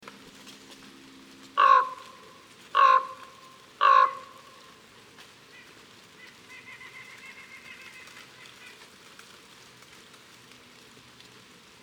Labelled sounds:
Northern Raven (Corvus corax)
- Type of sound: call
- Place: Brookline, Hillsborough County, New Hampshire, United States
- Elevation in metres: 70
- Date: 2020-10-31 01:30